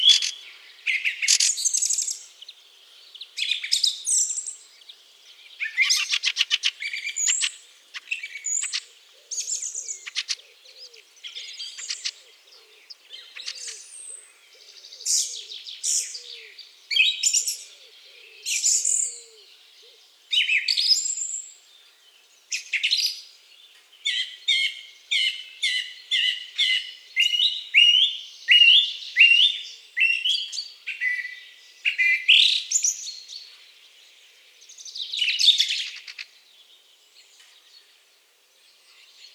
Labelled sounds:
Fieldfare (Turdus pilaris)
- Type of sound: flight call
- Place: Włodawa (near Żłobek), włodawski, lubelskie, Poland
- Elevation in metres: 160
- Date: 2019-03-21 09:00